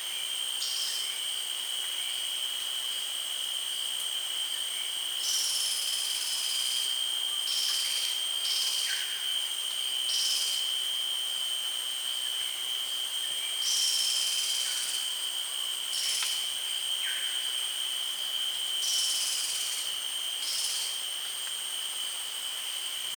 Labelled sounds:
Spot-backed Antbird (Hylophylax naevius)
- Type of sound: call